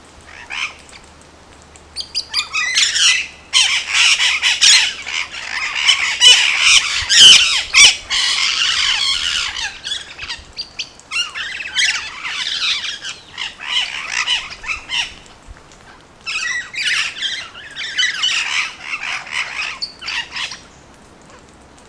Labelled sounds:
White-fronted Amazon (Amazona albifrons)
- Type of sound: call